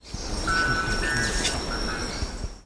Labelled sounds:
White Bellbird (Procnias albus)
- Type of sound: song
- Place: La Escalera, Bolívar, Venezuela
- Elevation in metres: 1400
- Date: 2015-02-12 10:30